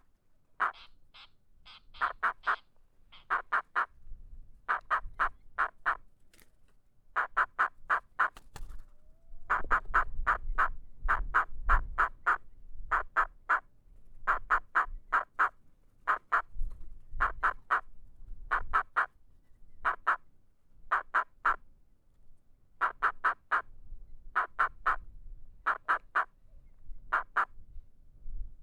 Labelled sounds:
Wilson's Storm Petrel (Oceanites oceanicus)
- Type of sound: song at night during breeding season. Individual singing under a rock. At least